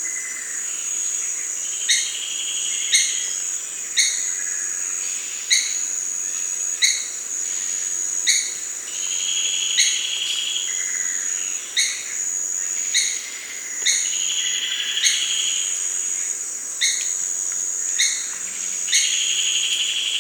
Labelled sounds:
White-bellied Tody-Tyrant (Hemitriccus griseipectus)
- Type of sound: call